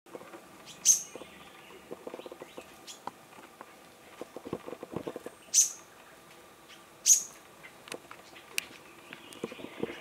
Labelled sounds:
Black-naped Monarch (Hypothymis azurea)
- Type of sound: call
- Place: Tambon Huai Mae Priang, Amphoe Kaeng Krachan, Chang Wat Phetchaburi, Thailand
- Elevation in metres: 190
- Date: 2018-01-06 15:00